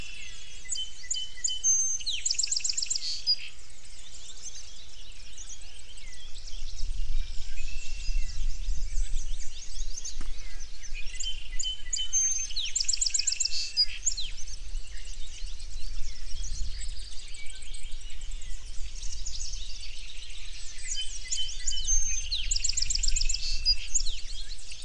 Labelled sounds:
Song Sparrow (Melospiza melodia)
- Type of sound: song
- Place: Garry No. 245 (near Jedburgh), Division No. 9, Saskatchewan, Canada
- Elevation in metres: 650
- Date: 2018-05-24 07:17
- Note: At Marshbird Monitoring Program site JED - P. Longer recording available from recordist